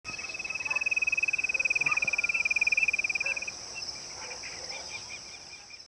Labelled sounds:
Spotted Nothura (Nothura maculosa)
- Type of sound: song
- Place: 07018 Praia do Laranjal - Pelotas, Rio Grande do Sul, Brazil
- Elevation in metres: 0
- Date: 2008-02-22 07:35